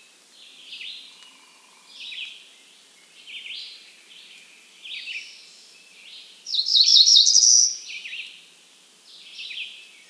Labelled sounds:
Cerulean Warbler (Setophaga cerulea)
- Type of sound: song